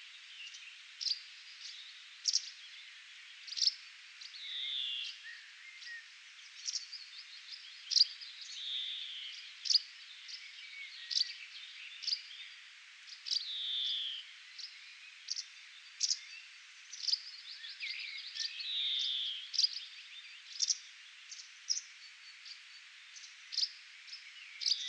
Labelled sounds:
White Wagtail (Motacilla alba)
- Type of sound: call